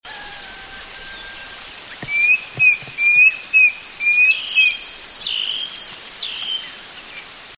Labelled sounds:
Klaas's Cuckoo (Chrysococcyx klaas)
- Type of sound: song
- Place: B8 rest stop (150km from Divundu), Namibia
- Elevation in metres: 1200
- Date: 2009-11-19 12:31